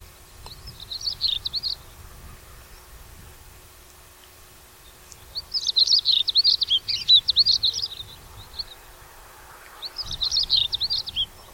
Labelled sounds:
Przevalski's Finch (Urocynchramus pylzowi)
- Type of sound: song
- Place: Hainan, Qinghai, China
- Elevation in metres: 3900
- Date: 2014-07-04 16:00